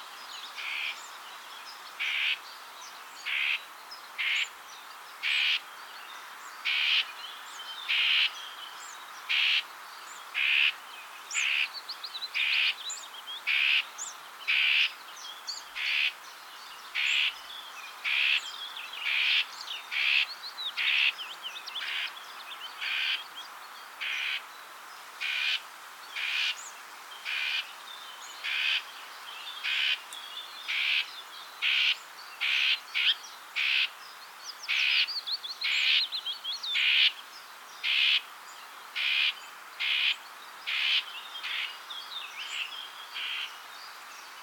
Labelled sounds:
Common Whitethroat (Curruca communis)
- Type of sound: alarm call